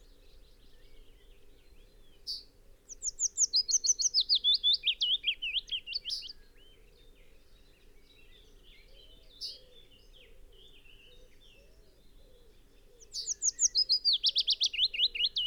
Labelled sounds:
Willow Warbler (Phylloscopus trochilus)
- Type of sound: song